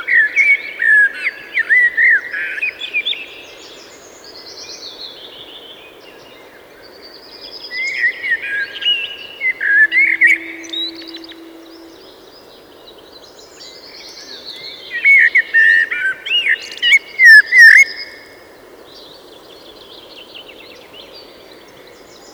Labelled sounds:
Common Blackbird (Turdus merula)
- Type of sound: song